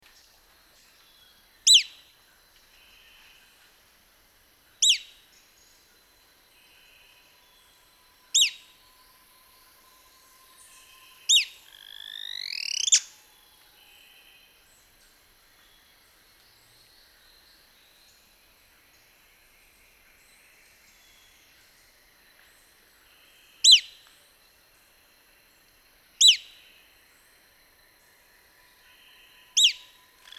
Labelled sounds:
Yellow-throated Spadebill (Platyrinchus flavigularis)
- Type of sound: call, song
- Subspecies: flavigularis
- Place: Wildsumaco, 5km NW Guagua Sumaco, Napo, Ecuador
- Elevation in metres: 1400
- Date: 2013-02-14 09:00